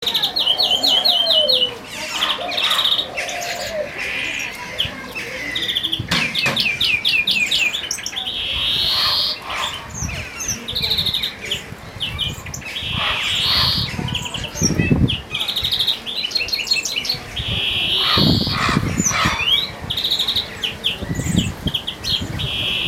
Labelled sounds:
European Greenfinch (Chloris chloris)
- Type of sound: song
- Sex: male
- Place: Hrodna, Grodzenski rajon, Grodno Region, Belarus
- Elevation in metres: 120
- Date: 2016-07-10 16:00